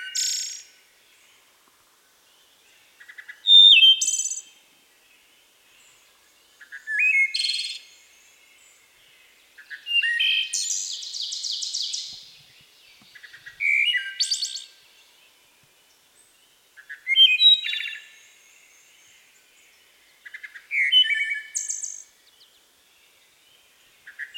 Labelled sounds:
Wood Thrush (Hylocichla mustelina)
- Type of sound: song